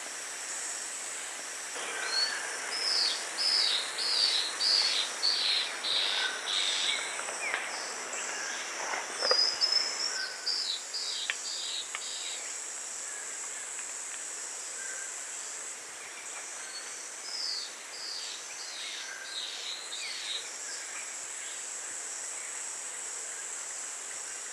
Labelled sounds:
Scaled Antbird (Drymophila squamata)
- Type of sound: song